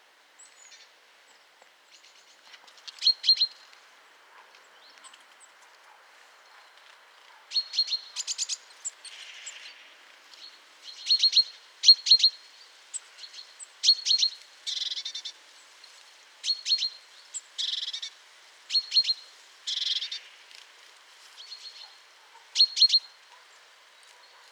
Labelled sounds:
Great Tit (Parus major)